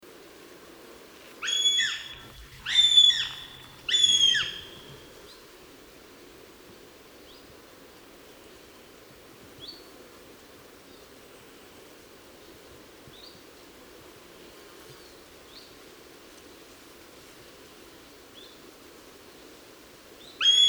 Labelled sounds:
Northern Goshawk (Accipiter gentilis)
- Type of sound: begging call
- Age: juvenile
- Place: Stange, Innlandet, Norway
- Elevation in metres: 150
- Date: 2021-08-08 14:00